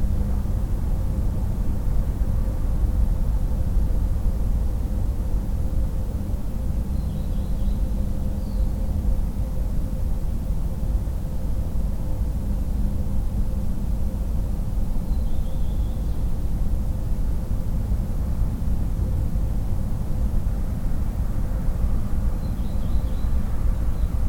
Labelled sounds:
Common Redstart (Phoenicurus phoenicurus)
- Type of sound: song